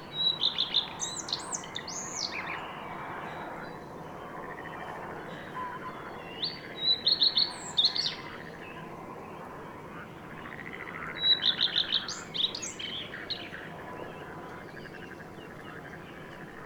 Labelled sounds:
Common Redstart (Phoenicurus phoenicurus)
- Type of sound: song